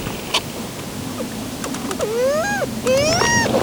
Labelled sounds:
Parasitic Jaeger (Stercorarius parasiticus)
- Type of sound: song
- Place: Eastern Region, Iceland
- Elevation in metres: 10
- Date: 2018-08-02 20:00